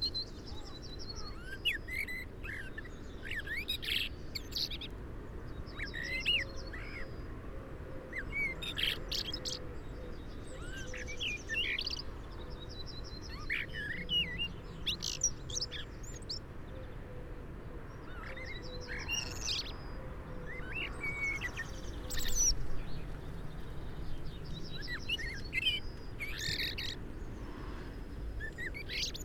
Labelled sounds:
Common Blackbird (Turdus merula)
- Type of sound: song